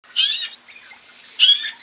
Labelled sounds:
Golden-winged Cacique (Cacicus chrysopterus)
- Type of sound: song
- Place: Trilha dos Tucanos, Tapirai, São Paulo, Brazil
- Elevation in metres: 750
- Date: 2018-09-09 6:45